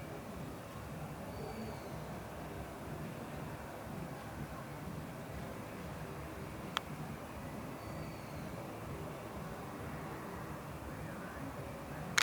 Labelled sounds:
Long-eared Owl (Asio otus)
- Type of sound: begging call